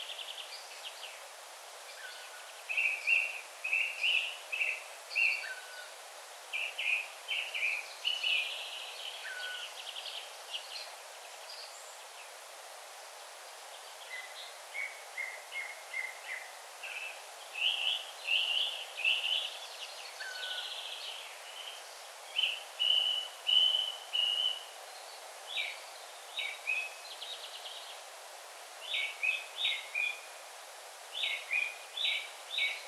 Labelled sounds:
Song Thrush (Turdus philomelos)
- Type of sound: song